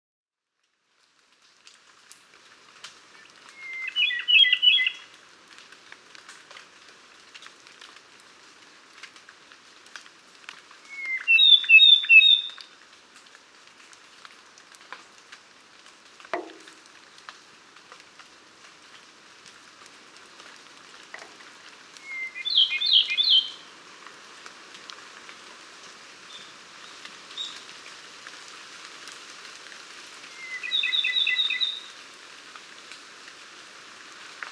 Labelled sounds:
Ryukyu Robin (Larvivora komadori)
- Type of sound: song
- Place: Amami National forest, north part of Amami, Japan
- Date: 2015-05-31 6:30